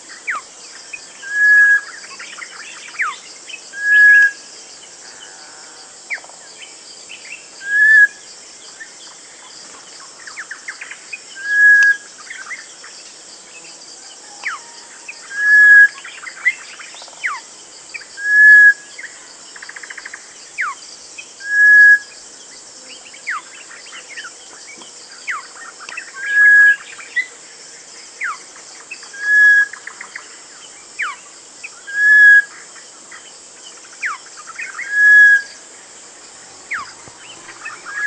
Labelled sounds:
Brown Illadopsis (Illadopsis fulvescens)
- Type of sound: song